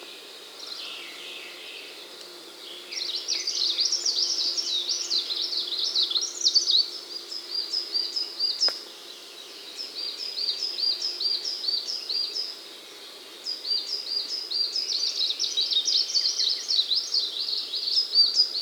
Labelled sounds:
Two-barred Warbler (Phylloscopus plumbeitarsus)
- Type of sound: call, song
- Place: Road to Teplie Ozera, Irkutsk Oblast, Russian Federation
- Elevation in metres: 480
- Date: 2019-06-20 05:00